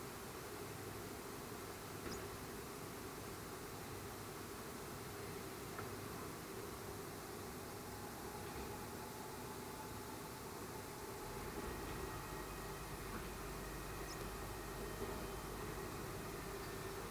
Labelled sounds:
Meadow Pipit (Anthus pratensis)
- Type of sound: nocturnal flight call
- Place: Benicàssim, Castelló, Comunidad Valenciana, Spain
- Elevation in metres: 10
- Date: 2021-03-06 01:30